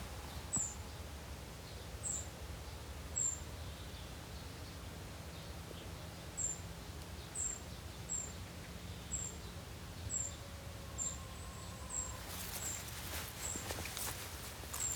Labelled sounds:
Eurasian Wren (Troglodytes troglodytes)
- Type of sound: begging call
- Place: Ostholstein (near Ahrensbök), Schleswig-Holstein, Germany
- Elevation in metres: 40
- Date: 2020-08-01 12:00
- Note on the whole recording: no filter used, taken with an iPhone